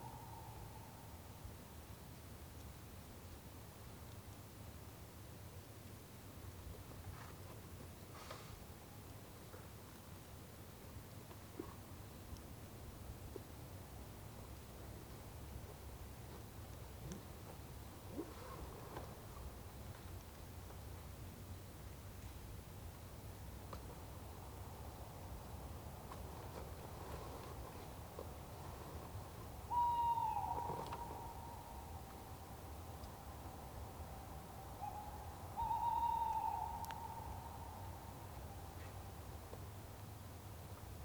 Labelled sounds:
Tawny Owl (Strix aluco)